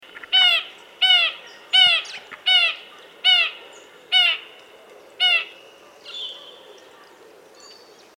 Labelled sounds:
Red-fronted Barbet (Tricholaema diademata)
- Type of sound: call
- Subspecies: diademata
- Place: Simbo Beach Resort, Lake Langano, Oromia, Ethiopia
- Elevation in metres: 1600
- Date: 2015-12-25